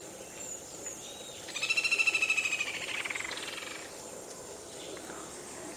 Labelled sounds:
Hook-billed Kite (Chondrohierax uncinatus)
- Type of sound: call
- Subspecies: uncinatus
- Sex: male
- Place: Peñas, Esmeraldas province, Ecuador
- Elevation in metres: 10
- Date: 2014-11-24 09:00
- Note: Calling from about 15 m up in a big tree. Edge of a forest and pastures. Photographed. A pair of Slaty spinetails called right at the end of the Kite